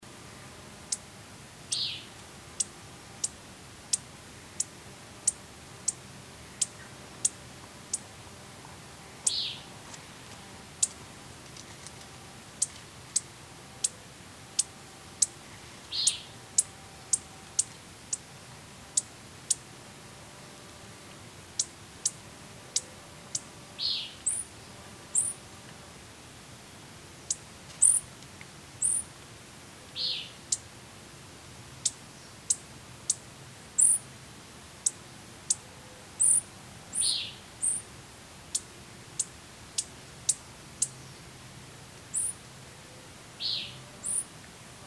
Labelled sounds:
Santa Marta Brushfinch (Atlapetes melanocephalus)
- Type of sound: call
- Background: Elaenia frantzii (call)
- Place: Magdalena: San Lorenzo ridge, Sierra Nevada de Santa Marta, Colombia
- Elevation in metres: 2220
- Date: 2007-02-07 07:25
- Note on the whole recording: Humid forest. Krabbe (2008) cut 9. Tape reference: A 524-553